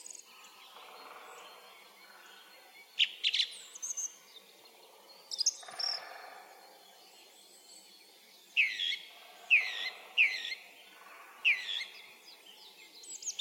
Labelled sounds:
Song Thrush (Turdus philomelos)
- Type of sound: call